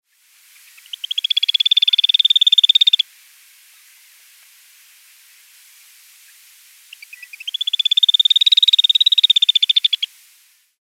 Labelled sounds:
Plain-breasted Earthcreeper (Upucerthia jelskii)
- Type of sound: song
- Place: PN Lauca, XV Region, Chile
- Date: 2004-11-15